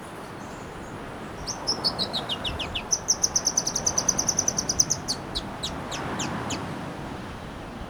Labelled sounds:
Seychelles Fody (Foudia sechellarum)
- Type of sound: song
- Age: adult
- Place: Cousin Island Special Reserve, Seychelles
- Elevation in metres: 20
- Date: 2022-01-23 08:00